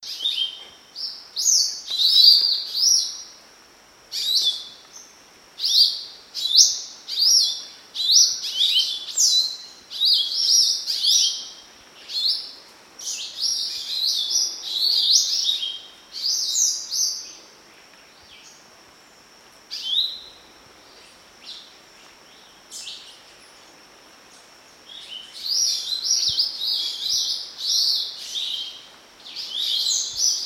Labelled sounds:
Principe Seedeater (Crithagra rufobrunnea)
- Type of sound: call
- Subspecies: thomensis
- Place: Bom Successo, Sao Tome
- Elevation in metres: 1200
- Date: 2016-07-31 11:00